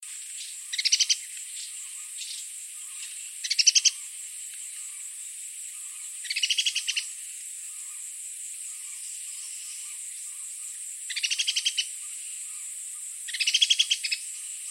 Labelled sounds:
Streaked Wren-Babbler (Gypsophila brevicaudata)
- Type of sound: call
- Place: Mae Wong, Kumpangpet, Thailand
- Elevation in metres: 1300
- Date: 2015-02-14 08:00